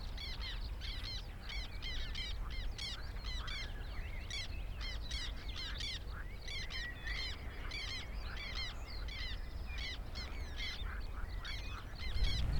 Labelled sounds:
Black Tern (Chlidonias niger)
- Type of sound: call
- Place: Zugang Rundweg Ewiges Meer (near Eversmeer), Niedersachsen, Germany
- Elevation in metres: 10
- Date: 2020-06-15 19:00